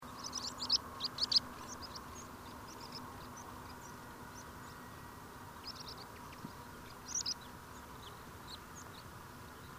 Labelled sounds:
Meadow Pipit (Anthus pratensis)
- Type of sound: flight call
- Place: Timoneda d'Alfés, Lleida, Catalonia, Spain
- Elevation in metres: 190
- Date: 2016-01-23 12:38